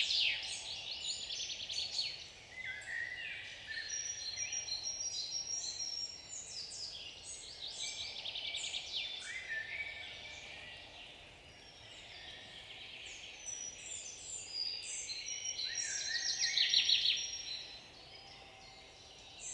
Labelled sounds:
Common Chaffinch (Fringilla coelebs)
- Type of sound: song